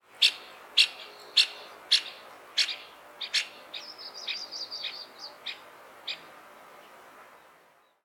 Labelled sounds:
White-winged Woodpecker (Dendrocopos leucopterus)
- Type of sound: call
- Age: adult
- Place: Zeravshon Nature Reserve, Jomboy District, Samarkand Province, Uzbekistan
- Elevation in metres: 750
- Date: 2024-02-11 09:00